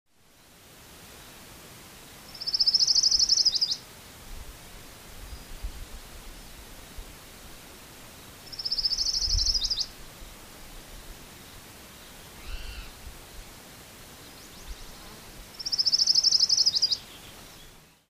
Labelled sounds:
Colima Warbler (Leiothlypis crissalis)
- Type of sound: song
- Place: Laguna Meadows trail, Chisos Mts, Brewster Co., TX, United States
- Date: 2010-07-14